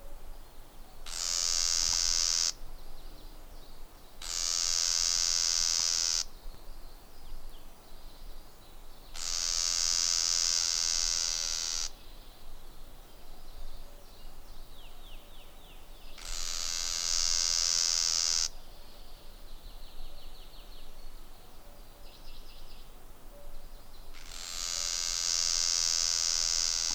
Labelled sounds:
Chinese Bush Warbler (Locustella tacsanowskia)
- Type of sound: song